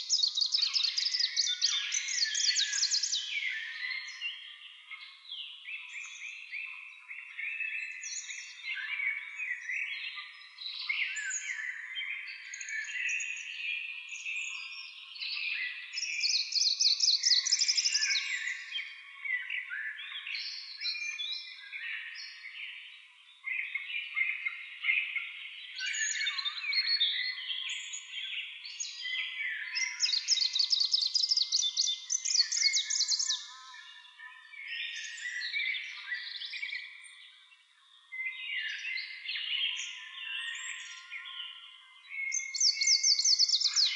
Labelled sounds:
Greenish Warbler (Phylloscopus trochiloides)
- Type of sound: song